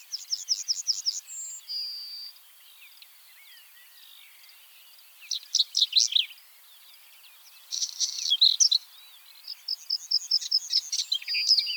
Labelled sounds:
Whinchat (Saxicola rubetra)